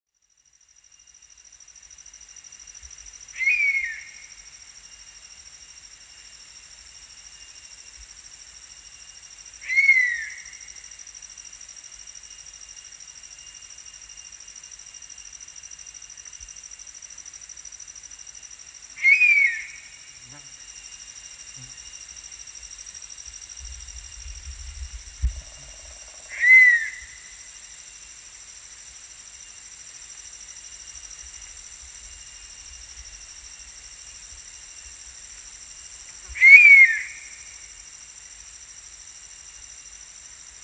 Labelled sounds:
Crested Serpent Eagle (Spilornis cheela)
- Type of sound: call
- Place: Danum Valley, Sabah, Borneo, Malaysia
- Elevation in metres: 240